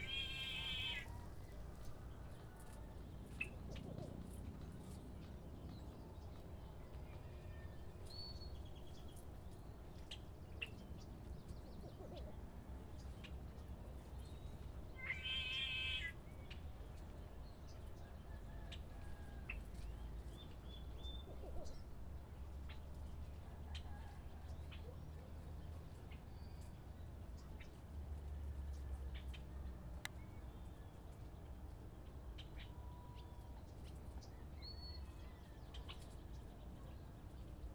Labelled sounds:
Red-winged Blackbird (Agelaius phoeniceus)
- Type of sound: song